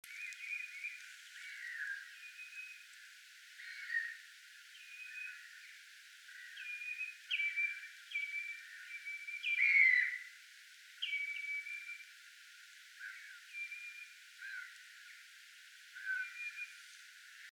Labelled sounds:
Common Redshank (Tringa totanus)
- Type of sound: call
- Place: Popowo Koscielne, Poland
- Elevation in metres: 54
- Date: 2012-03-24 11:00